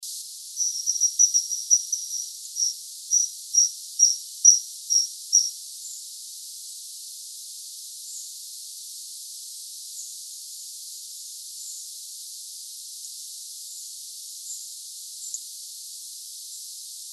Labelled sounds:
Common Kingfisher (Alcedo atthis)
- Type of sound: call
- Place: Siebentischwald, Augsburg, Bavarian Swabia, Bavaria, Germany
- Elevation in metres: 500
- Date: 2015-10-30 15:00
- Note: in mixed forest; near two little creeks -- sound was trapped